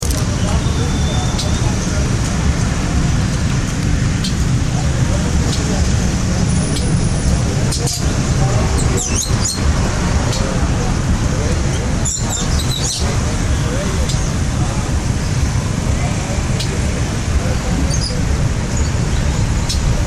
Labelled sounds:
Carib Grackle (Quiscalus lugubris)
- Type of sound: song
- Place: Valledupar, Valledupar, Cesar, Colombia
- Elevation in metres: 160
- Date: 2017-10-13 06:30